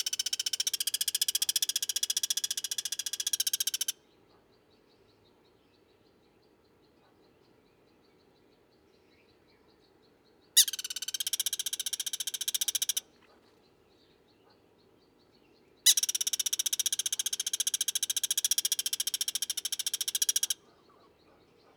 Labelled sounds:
Crested Barbet (Trachyphonus vaillantii)
- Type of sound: song